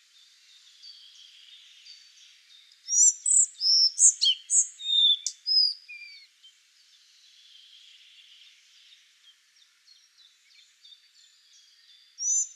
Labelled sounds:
Collared Flycatcher (Ficedula albicollis)
- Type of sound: song